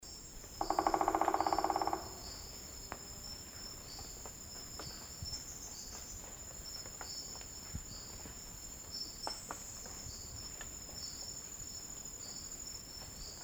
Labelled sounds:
Lineated Woodpecker (Dryocopus lineatus)
- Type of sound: drumming
- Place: 17km NW Pedro Vicente Maldonado, Pichincha, Ecuador
- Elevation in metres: 300
- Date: 1997-07-12 07:20
- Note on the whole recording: Drumming from bird about 25m up in mid-story of large tree